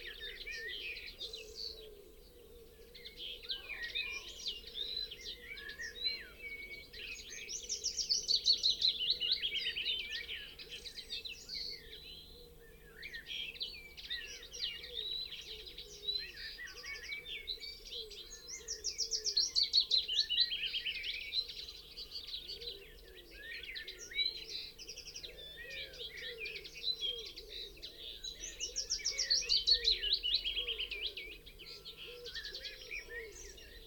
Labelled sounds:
Willow Warbler (Phylloscopus trochilus)
- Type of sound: song